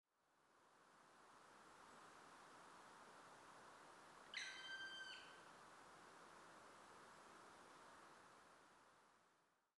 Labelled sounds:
Black Woodpecker (Dryocopus martius)
- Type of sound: call
- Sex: male
- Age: adult
- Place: Arrondissement de Grenoble (near Fontanil-Cornillon), Isere, Auvergne-Rhône-Alpes, France
- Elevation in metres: 550
- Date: 2023-11-10 12:00